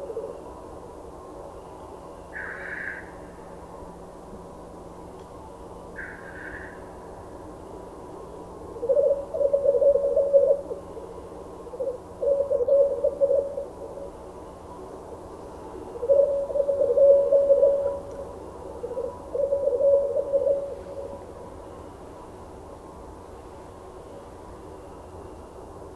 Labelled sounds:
Black Grouse (Lyrurus tetrix)
- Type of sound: song